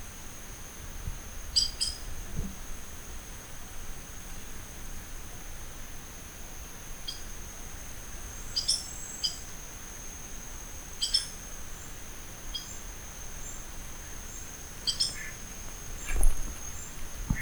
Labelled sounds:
Blue-black Grosbeak (Cyanoloxia cyanoides)
- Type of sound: call